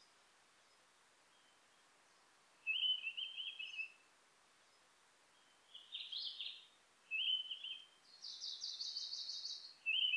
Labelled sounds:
White-browed Bush Robin (Tarsiger indicus)
- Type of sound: song